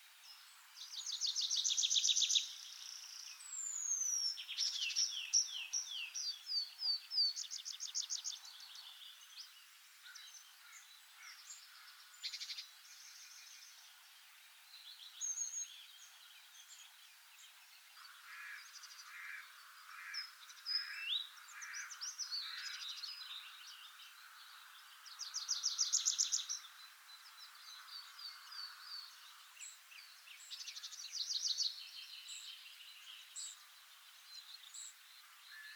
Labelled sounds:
Tree Pipit (Anthus trivialis)
- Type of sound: song